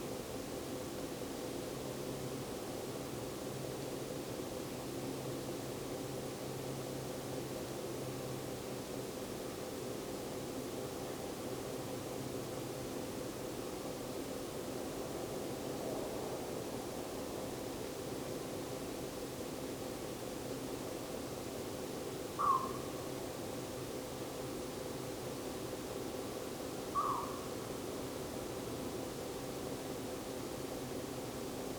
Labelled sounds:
Eurasian Bittern (Botaurus stellaris)